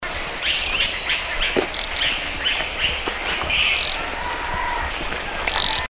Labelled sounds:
Taiga Flycatcher (Ficedula albicilla)
- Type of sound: call
- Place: Wildgrass Lodge, Golaghat, Assam, India
- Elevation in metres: 90
- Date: 2012-11-24 13:30
- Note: Calling from a bamboo stand behind the lodge